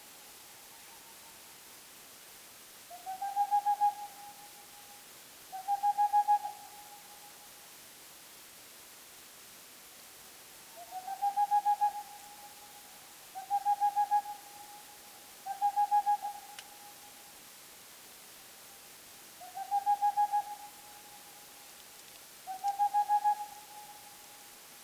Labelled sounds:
Boreal Owl (Aegolius funereus)
- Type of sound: song